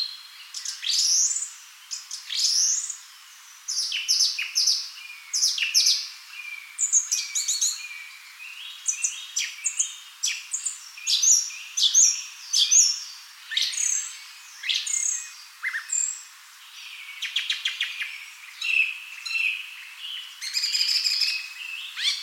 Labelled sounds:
Song Thrush (Turdus philomelos)